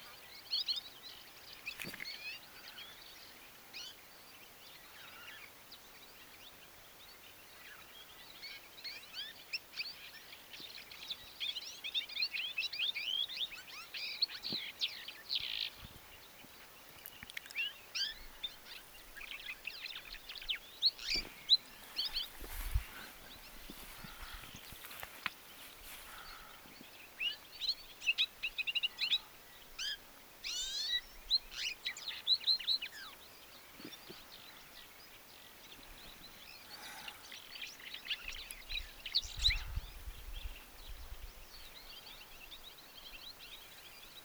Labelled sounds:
Black-headed Canary (Serinus alario)
- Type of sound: song